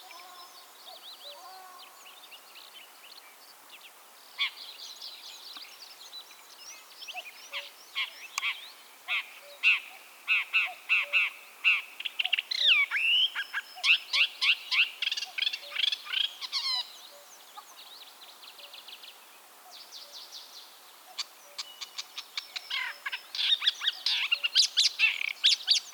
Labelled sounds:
Brown Shrike (Lanius cristatus)
- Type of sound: song